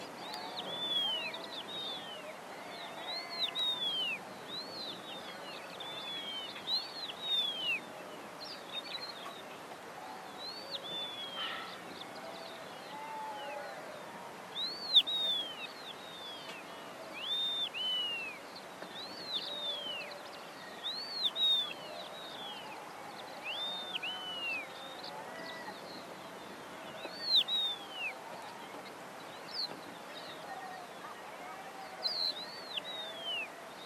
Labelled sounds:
Agulhas Long-billed Lark (Certhilauda brevirostris)
- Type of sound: song
- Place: Mossel Bay, South Cape DC, Western Cape, South Africa
- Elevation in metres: 80
- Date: 2017-12-01 06:00
- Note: Birds seen in very short grass field in the early morning